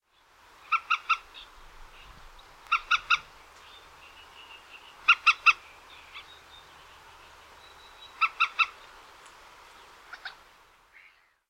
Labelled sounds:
Common Moorhen (Gallinula chloropus)
- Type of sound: call
- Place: Gmina Goniądz (near Goniądz), moniecki, podlaskie, Poland
- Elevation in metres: 110
- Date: 2011-05-23 07:00